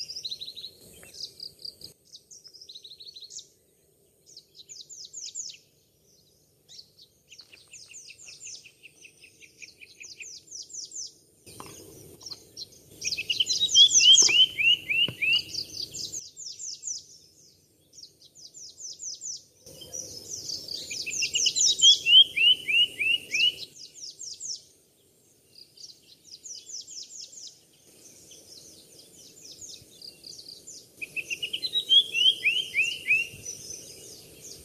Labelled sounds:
Black-headed Cuckooshrike (Lalage melanoptera)
- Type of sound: song